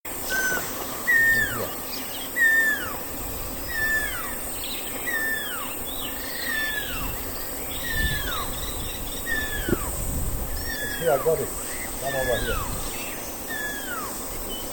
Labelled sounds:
Pearl-spotted Owlet (Glaucidium perlatum)
- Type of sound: call
- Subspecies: diumum
- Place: Lake Mburo National Park, Kiruhura, Western Region, Uganda
- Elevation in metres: 1300
- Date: 2018-05-26 15:00
- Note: The descending series that follows the tooting call